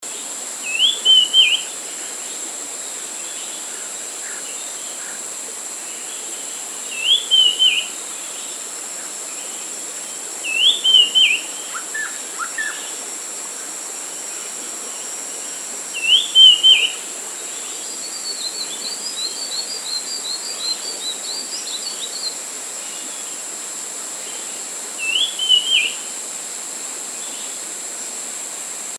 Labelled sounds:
White-chested Babbler (Pellorneum rostratum)
- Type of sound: song
- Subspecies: macropterum
- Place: Danum Valley, Sabah, Borneo, Malaysia
- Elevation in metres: 160
- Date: 2008-06-28 14:01
- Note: In dense vegetation next to a river